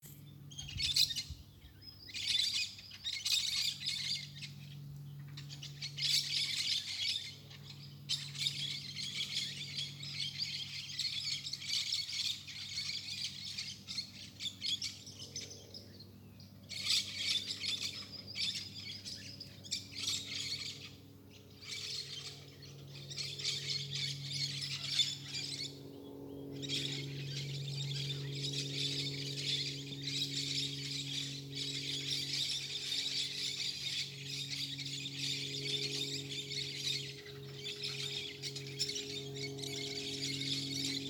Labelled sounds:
Red-winged Parrot (Aprosmictus erythropterus)
- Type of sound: call
- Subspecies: erythropterus
- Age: adult
- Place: Lee Point, Darwin Municipality, Northern Territory, Australia
- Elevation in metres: 10
- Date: 2021-09-29 07:20
- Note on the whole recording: calls from 9 birds noisily interacting